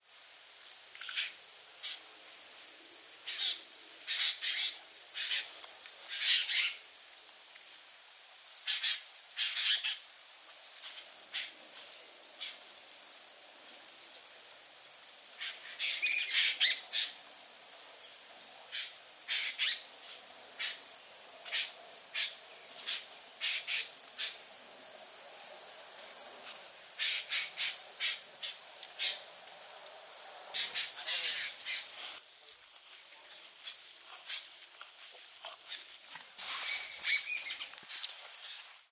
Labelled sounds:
Jungle Babbler (Argya striata)
- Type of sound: call
- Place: Poringal kuttu; Pariyaram, Thrissur, Kerala, India
- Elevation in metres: 100
- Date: 2015-09-06 11:00